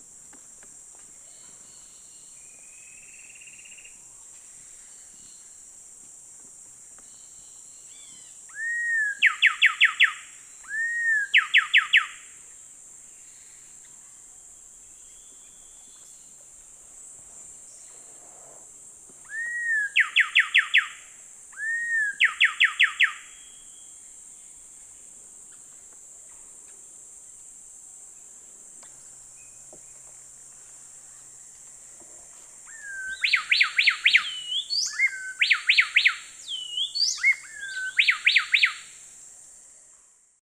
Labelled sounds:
Coraya Wren (Pheugopedius coraya)